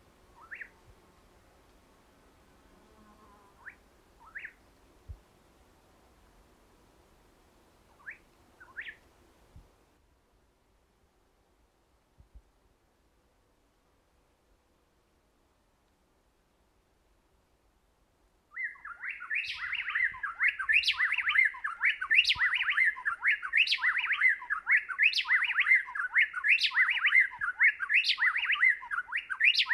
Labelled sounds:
Plain-tailed Wren (Pheugopedius euophrys)